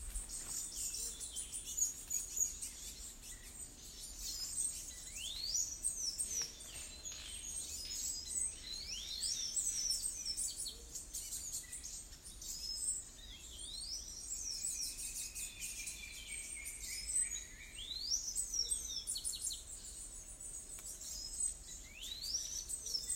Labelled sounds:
Slate-colored Seedeater (Sporophila schistacea)
- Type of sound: call, song
- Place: Old Gamboa Road, Panama Province, Panama
- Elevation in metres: 80
- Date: 2021-04-09 11:00